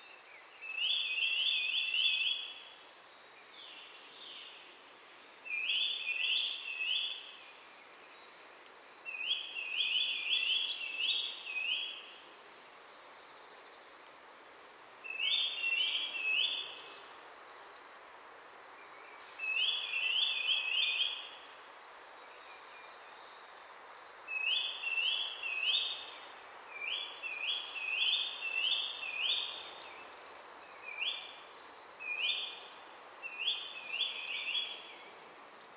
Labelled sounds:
Eurasian Nuthatch (Sitta europaea)
- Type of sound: call